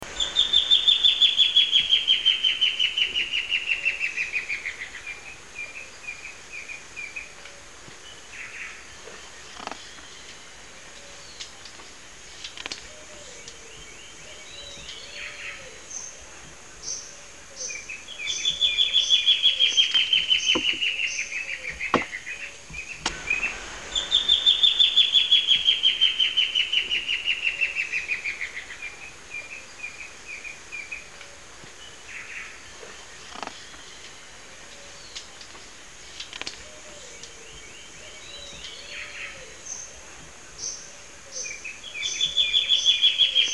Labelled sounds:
Ash-breasted Antbird (Myrmoborus lugubris)
- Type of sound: song
- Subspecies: melanopogon
- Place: Anavilhanas Archipelago, Brazil
- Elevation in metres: 10
- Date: 2014-01-16 09:30